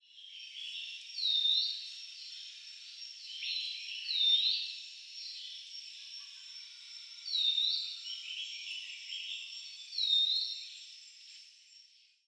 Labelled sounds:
Bornean Black-capped Babbler (Pellorneum capistratoides)
- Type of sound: song
- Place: nr. Lesan Protection Forest, Kabupaten Berau, Kalimantan Timur, Indonesia
- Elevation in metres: 90
- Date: 2019-07-16 08:00